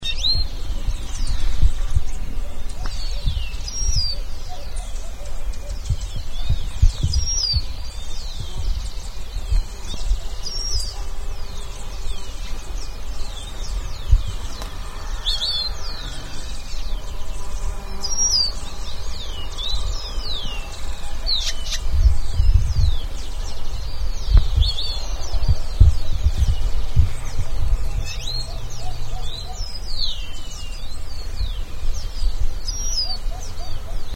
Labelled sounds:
Lesser Goldfinch (Spinus psaltria)
- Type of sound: song
- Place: San Bernardo (Cundinamarca), Colombia
- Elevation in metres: 2500
- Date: 2008-08-03 08:38